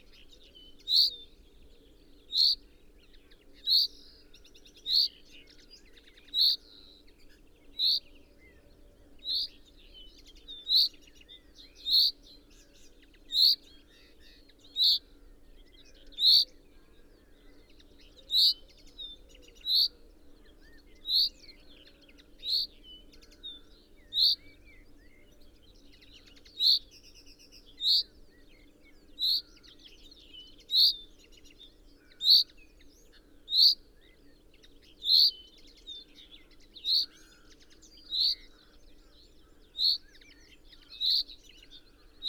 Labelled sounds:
Common Chaffinch (Fringilla coelebs)
- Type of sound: call